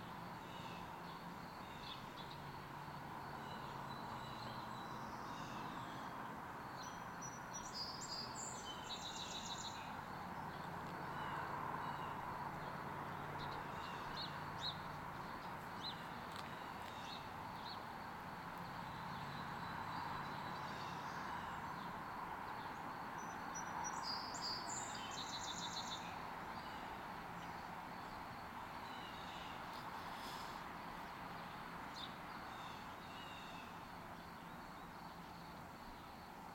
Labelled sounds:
Song Sparrow (Melospiza melodia)
- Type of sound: song